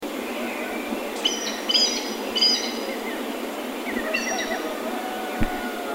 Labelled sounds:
Chestnut-eared Aracari (Pteroglossus castanotis)
- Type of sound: call
- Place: Três Lagoas, Mato Grosso do Sul, Brazil
- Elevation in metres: 320
- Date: 2011-09-12 07:00
- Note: FNJV 29568 - Casa da Floresta